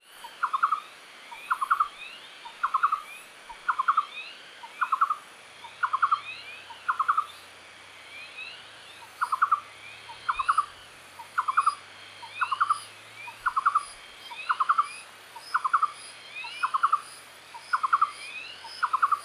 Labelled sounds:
Moustached Barbet (Psilopogon incognitus)
- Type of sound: song
- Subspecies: eurous
- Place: Tad Champee, Paksong KM38, Champasak Province, Laos
- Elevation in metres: 950
- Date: 2024-03-09 16:00
- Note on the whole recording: Noisy cicadas in background